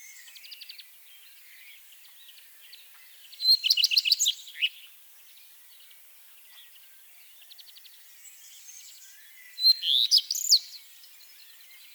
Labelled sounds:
Common Redstart (Phoenicurus phoenicurus)
- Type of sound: song